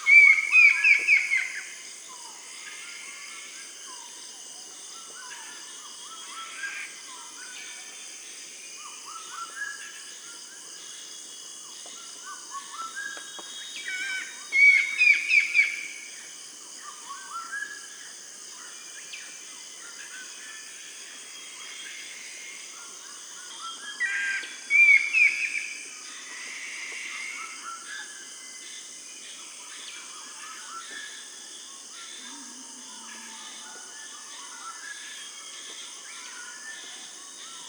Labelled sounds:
Hook-billed Kingfisher (Melidora macrorrhina)
- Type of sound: call